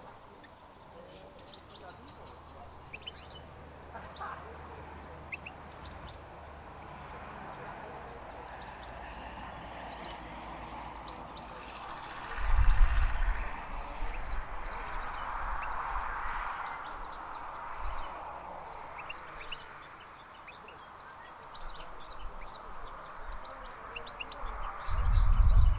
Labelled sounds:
European Goldfinch (Carduelis carduelis)